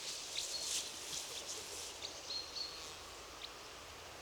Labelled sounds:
Red Crossbill (Loxia curvirostra)
- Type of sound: flight call
- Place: Héliport CROSS Gris Nez (near Audinghen), Pas-de-Calais, Hauts-de-France, France
- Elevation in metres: 50
- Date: 2021-10-16 08:00